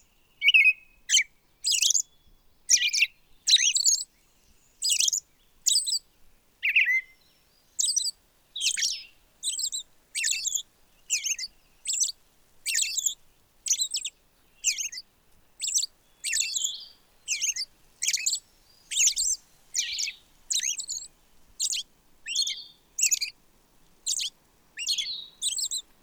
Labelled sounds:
American Robin (Turdus migratorius)
- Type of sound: song